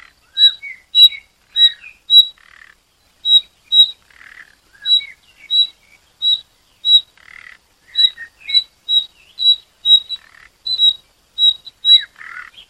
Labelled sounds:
Common Nightingale (Luscinia megarhynchos)
- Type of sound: call